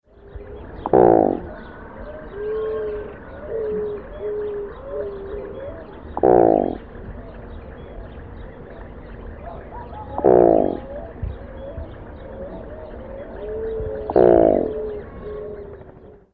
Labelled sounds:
Eared Dove (Zenaida auriculata)
- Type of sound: song
- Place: Saladillo-La Rinconada, Buenos Aires, Argentina
- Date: 2001-10-18